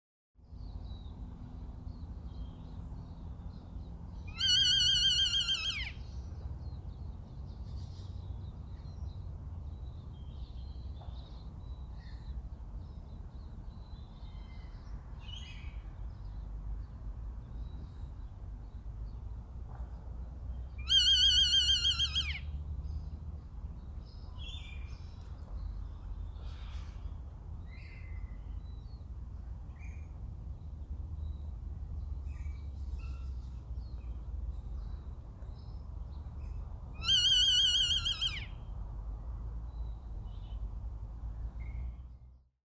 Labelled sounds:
Kea (Nestor notabilis)
- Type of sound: Distress call?
- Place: Dunedin, Dunedin City, Otago, New Zealand
- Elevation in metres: 20
- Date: 2018-06-29 16:00
- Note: Captive bird, Dunedin Botanical Gardens Aviary. Very unusual call, as far as I can tell. I am wondering if it is a distress call?